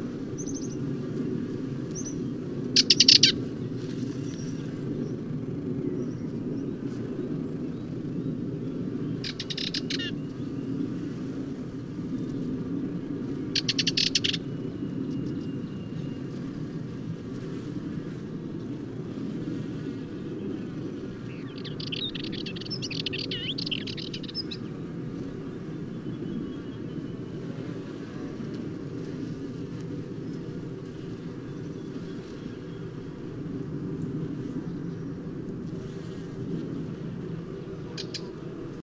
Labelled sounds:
Sardinian Warbler (Curruca melanocephala)